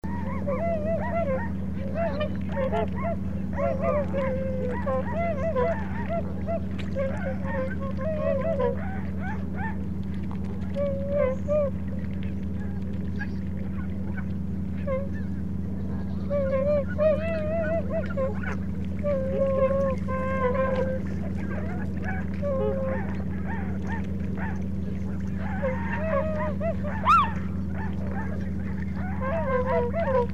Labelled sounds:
Tundra Swan (Cygnus columbianus)
- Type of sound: call
- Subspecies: bewickii
- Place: Lappeenranta, Lappeenranta, South Karelia, Finland
- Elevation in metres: 50
- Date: 2017-10-14 15:00
- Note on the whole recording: About 30 individuals with some Whooper Swans in the field